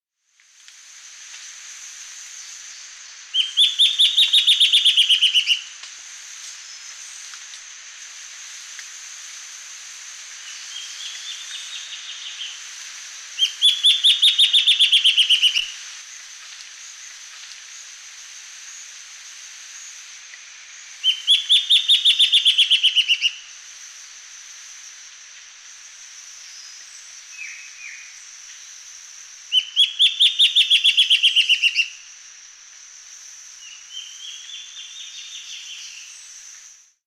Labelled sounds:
Black-chinned Antbird (Hypocnemoides melanopogon)
- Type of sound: song
- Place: Caño Colorado, Monagas, Venezuela
- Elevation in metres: 0
- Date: 1994-06-19
- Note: ID certainty 100%. (Archiv. tape 10 side B track 14 seq. A)